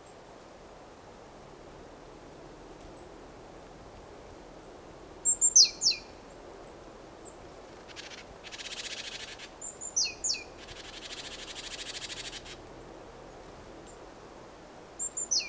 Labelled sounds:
Great Tit (Parus major)
- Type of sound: alarm call